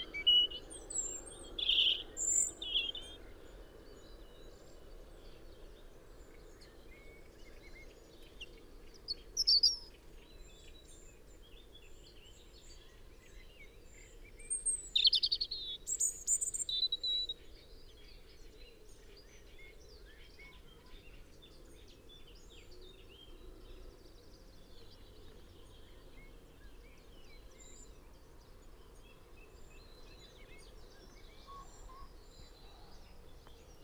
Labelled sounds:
European Robin (Erithacus rubecula)
- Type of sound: song